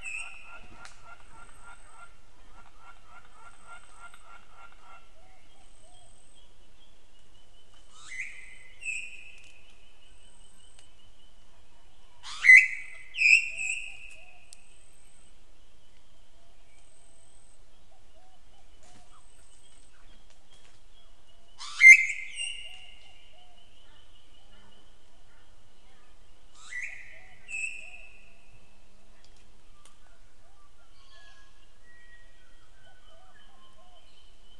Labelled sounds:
Pied Butcherbird (Cracticus nigrogularis)
- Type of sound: call